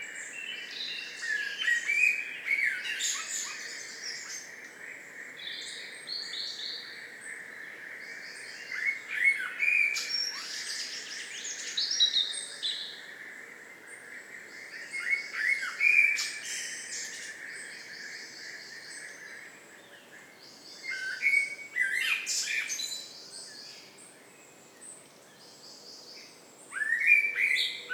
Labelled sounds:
Common Blackbird (Turdus merula)
- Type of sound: song